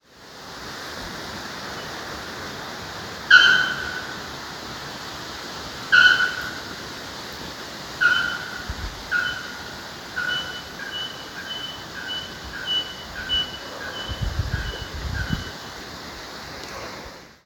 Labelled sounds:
Bare-throated Bellbird (Procnias nudicollis)
- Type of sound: song
- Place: Iguazú National Park, Argentina
- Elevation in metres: 220
- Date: 2020-08-20 10:00